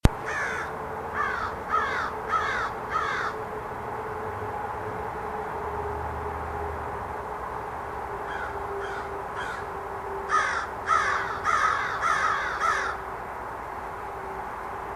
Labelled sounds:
American Crow (Corvus brachyrhynchos)
- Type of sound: call
- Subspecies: brachyrhynchos
- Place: Yard, Croton, New York, United States
- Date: 2012-04-16 10:30
- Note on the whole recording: Flock outside my window, mobbing?